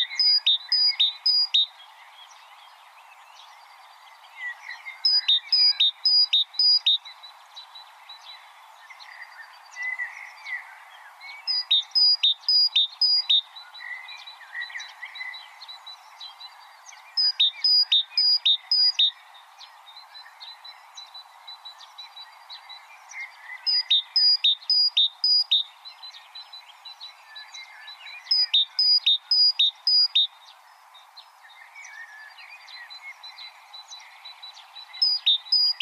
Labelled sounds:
Great Tit (Parus major)
- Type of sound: song